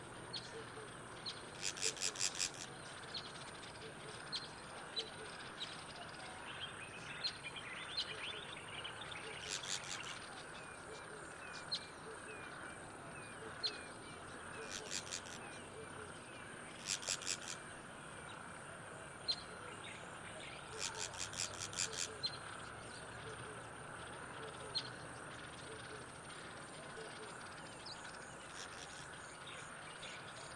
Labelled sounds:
Yellow-billed Shrike (Corvinella corvina)
- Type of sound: call
- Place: Korhogo, Région des Savanes, Ivory Coast
- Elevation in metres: 340
- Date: 2017-05-05 07:00
- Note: A few birds chattering in a vegetable gardens area